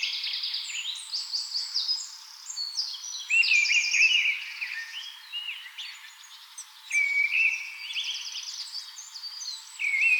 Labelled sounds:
Mistle Thrush (Turdus viscivorus)
- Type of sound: song